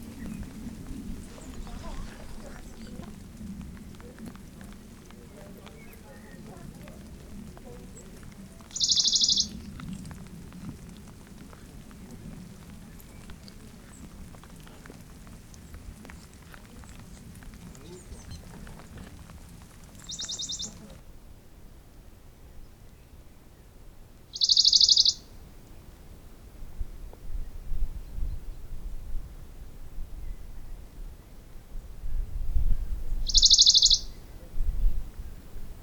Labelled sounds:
Western Bonelli's Warbler (Phylloscopus bonelli)
- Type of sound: song